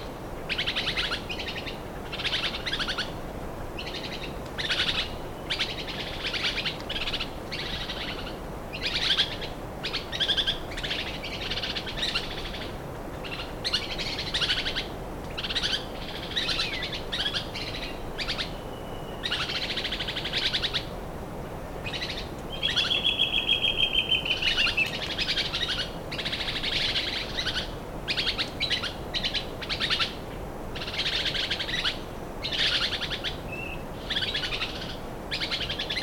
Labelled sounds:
Western Fire-eye (Pyriglena maura)